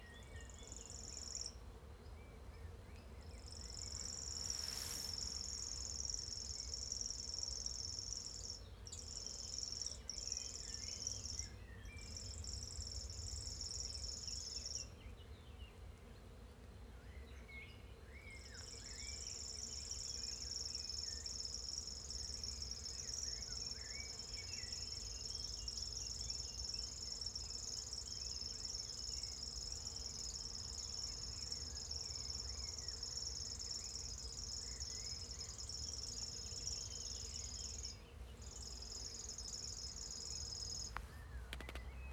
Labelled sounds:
Common Grasshopper Warbler (Locustella naevia)
- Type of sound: song
- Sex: male
- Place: Provaglio d'Iseo (near Fontane-zurane-gresine), Provincia di Brescia, Lombardia, Italy
- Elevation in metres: 220
- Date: 2022-05-01 11:30